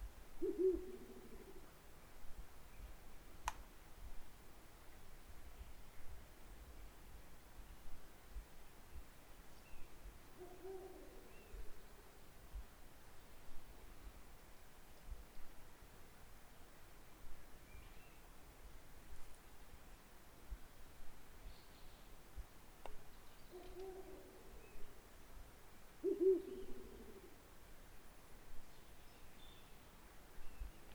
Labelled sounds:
Lesser Horned Owl (Bubo magellanicus)
- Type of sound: song